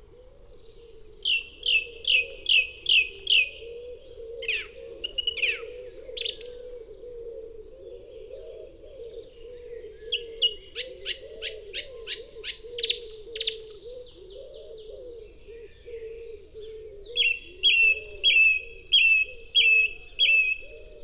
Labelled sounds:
Song Thrush (Turdus philomelos)